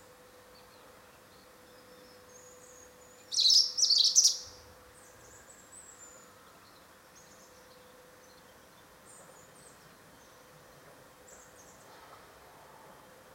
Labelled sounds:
European Robin (Erithacus rubecula)
- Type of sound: song